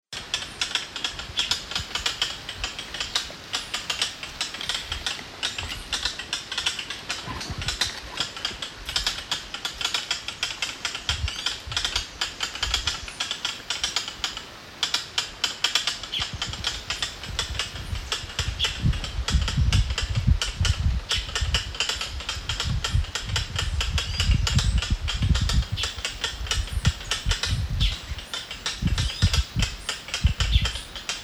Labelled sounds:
Toucan Barbet (Semnornis ramphastinus)
- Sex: female, male
- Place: Pichincha: Amagusa, Mashpi, Ecuador
- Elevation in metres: 1240
- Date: 2021-04-24 11:08